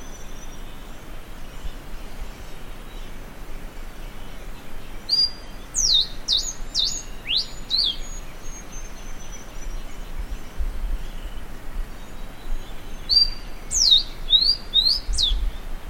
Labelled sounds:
White-rimmed Brushfinch (Atlapetes leucopis)
- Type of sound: song